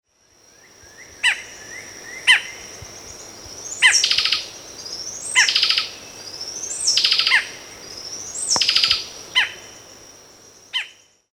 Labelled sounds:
Bay Wren (Cantorchilus nigricapillus)
- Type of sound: song
- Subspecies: nigricapillus
- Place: Pichincha: Río Guaycuyacu, Ecuador
- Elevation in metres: 600
- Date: 2002-07-25 06:08